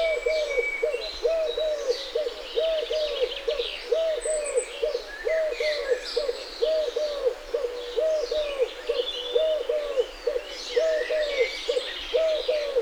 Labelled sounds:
Eurasian Collared Dove (Streptopelia decaocto)
- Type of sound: song